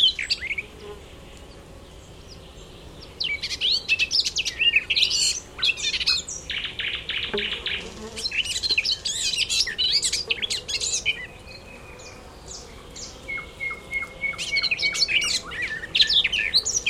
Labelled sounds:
Garden Warbler (Sylvia borin)
- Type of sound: song